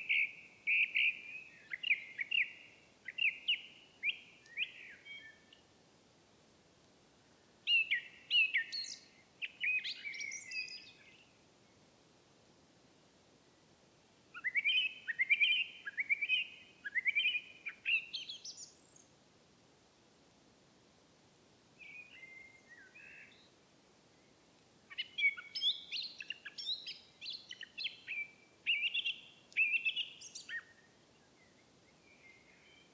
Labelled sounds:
Song Thrush (Turdus philomelos)
- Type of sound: song